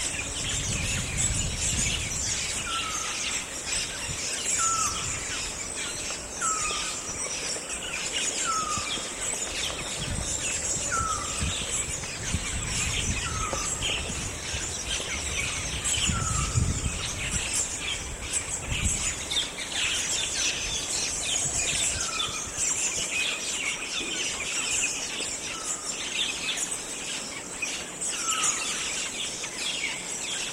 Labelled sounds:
Metallic Starling (Aplonis metallica)
- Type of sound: song